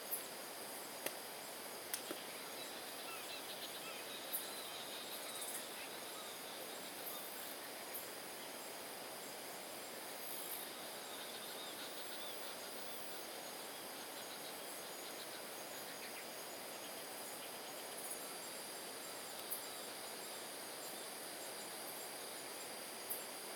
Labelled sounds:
Tropical Shearwater (Puffinus bailloni)
- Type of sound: call